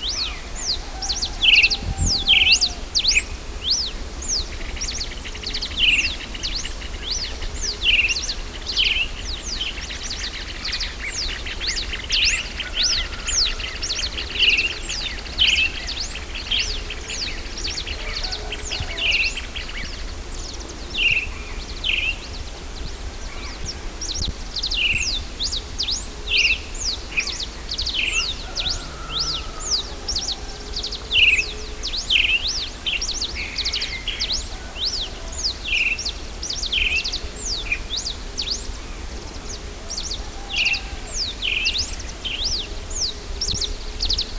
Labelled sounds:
Creamy-bellied Thrush (Turdus amaurochalinus)
- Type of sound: song